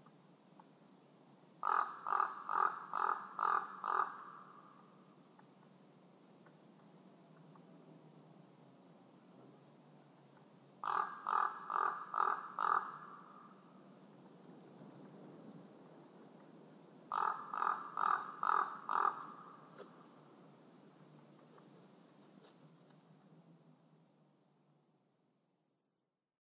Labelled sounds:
Northern Raven (Corvus corax)
- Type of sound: call